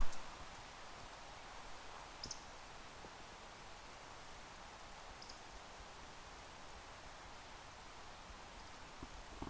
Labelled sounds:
Eurasian Woodcock (Scolopax rusticola)
- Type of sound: song
- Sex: male
- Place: Landford, Wiltshire, England, United Kingdom
- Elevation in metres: 50
- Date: 2022-03-23 19:07